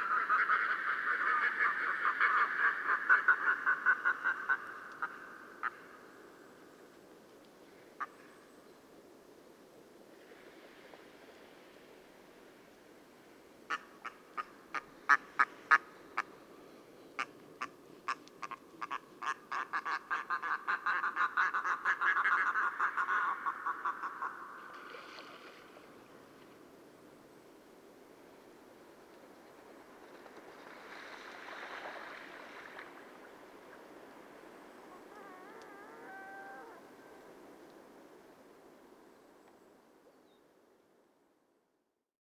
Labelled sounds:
Red-throated Loon (Gavia stellata)